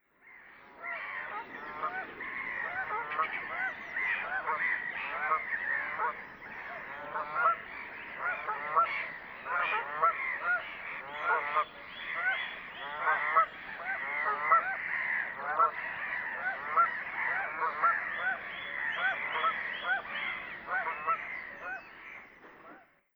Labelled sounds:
Canada Goose (Branta canadensis)
- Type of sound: call
- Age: adult
- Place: Arrondissement du Blanc (near Mézières-en-Brenne), Indre, Centre-Val de Loire, France
- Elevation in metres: 110
- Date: 2022-04-06 06:53